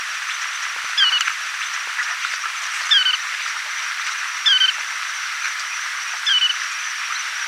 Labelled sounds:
Small Pratincole (Glareola lactea)
- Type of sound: flight call
- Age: adult
- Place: Nameri National Park, India
- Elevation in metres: 120
- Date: 2024-02-14 16:00
- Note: calls of a bird flying overhead